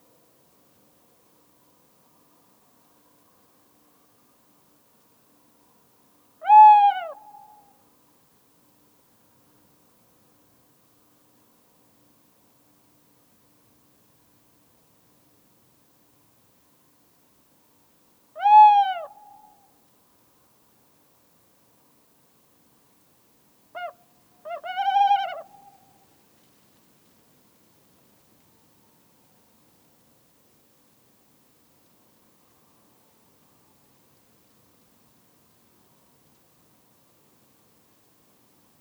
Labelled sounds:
Tawny Owl (Strix aluco)
- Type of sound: song